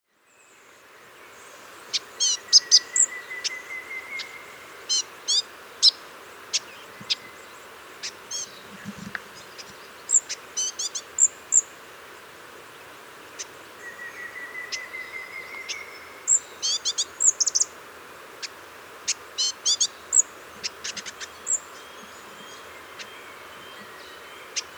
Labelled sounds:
Tasmanian Thornbill (Acanthiza ewingii)
- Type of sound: call
- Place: Latrobe, Latrobe Council, Tasmania, Australia
- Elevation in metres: 10
- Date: 2019-10-16 09:00
- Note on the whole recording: Calls while foraging